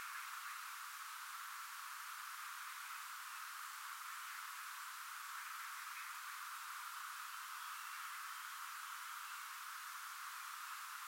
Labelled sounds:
Eurasian Blackcap (Sylvia atricapilla)
- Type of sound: song